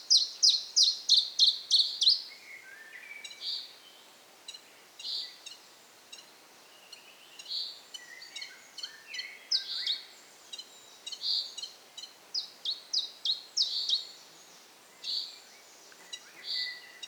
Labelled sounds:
Common Chiffchaff (Phylloscopus collybita)
- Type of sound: song